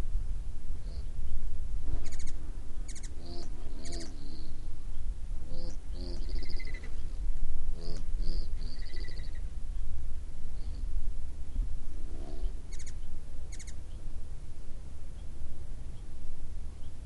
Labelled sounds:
Black-chinned Hummingbird (Archilochus alexandri)
- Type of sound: song